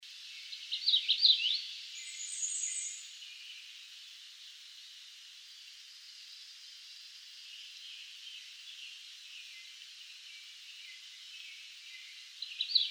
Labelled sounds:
Magnolia Warbler (Setophaga magnolia)
- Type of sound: song
- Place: Fort Nelson, British Columbia, Canada
- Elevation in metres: 460
- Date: 2014-06-17 11:51